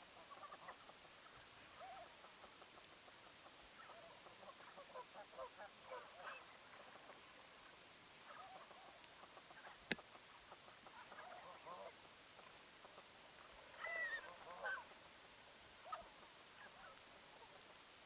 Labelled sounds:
Canvasback (Aythya valisineria)
- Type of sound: song